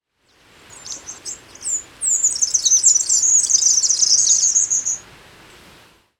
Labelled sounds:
Red-winged Fairywren (Malurus elegans)
- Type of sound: song
- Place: Cheynes Beach Caravan Park, Western Australia, Australia
- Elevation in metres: 30
- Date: 2017-07-27 07:30